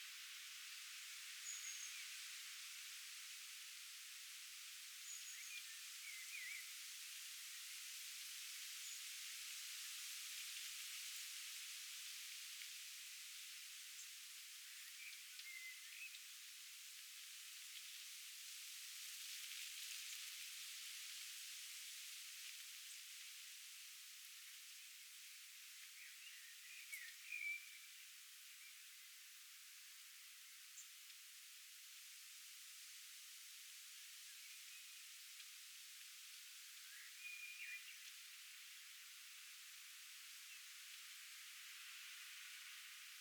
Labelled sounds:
Long-tailed Tit (Aegithalos caudatus)
- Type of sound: call